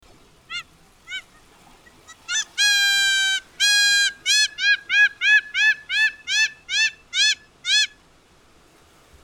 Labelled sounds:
Belcher's Gull (Larus belcheri)
- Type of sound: call
- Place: Pucusana, Lima, Peru
- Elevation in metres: 0
- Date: 2011-03-17 15:10